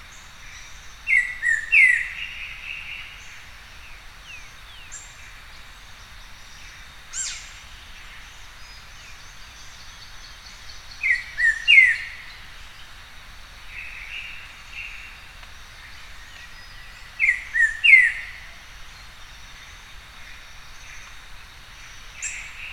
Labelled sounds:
Black-throated Grosbeak (Saltator fuliginosus)
- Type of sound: song